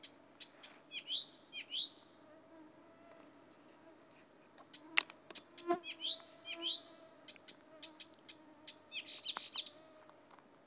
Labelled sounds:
Blyth's Reed Warbler (Acrocephalus dumetorum)
- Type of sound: song
- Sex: male
- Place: Årnestangen parkering, Rælingen, Viken, Norway
- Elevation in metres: 100
- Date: 2023-06-14 01:45